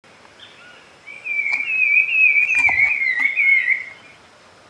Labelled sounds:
Rufous-browed Peppershrike (Cyclarhis gujanensis)
- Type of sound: song
- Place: Sede campestre da ADUFG, Hidrolândia, Goiás, Brazil
- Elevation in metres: 750
- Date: 2017-08-03 08:25